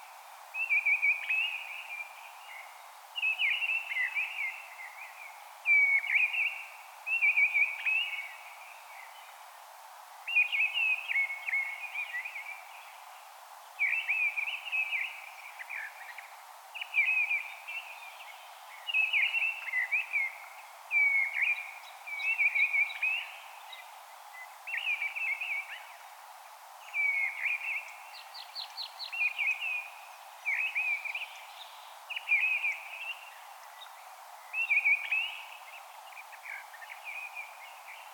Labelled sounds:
Mistle Thrush (Turdus viscivorus)
- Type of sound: song